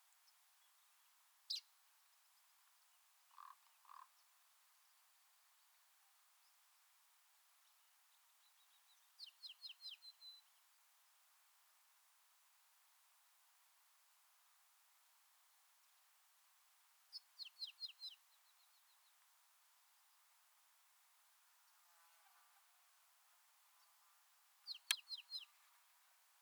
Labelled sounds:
Cretzschmar's Bunting (Emberiza caesia)
- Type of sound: song
- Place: Lesbos, North Aegean Region, Decentralized Administration of the Aegean, Greece
- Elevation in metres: 360
- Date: 2021-06-27 08:00